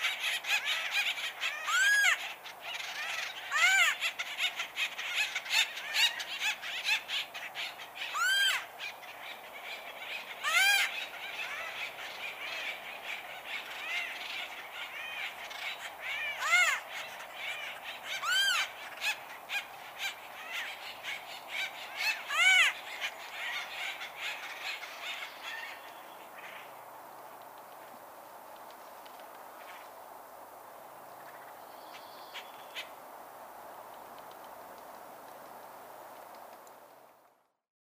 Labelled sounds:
Acorn Woodpecker (Melanerpes formicivorus)